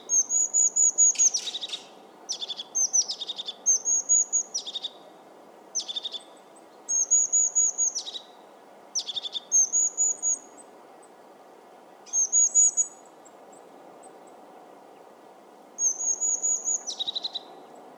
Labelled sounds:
European Crested Tit (Lophophanes cristatus)
- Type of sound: call
- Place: Västermark, Umeå, Västerbottens län, Sweden
- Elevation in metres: 220
- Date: 2017-08-01 10:30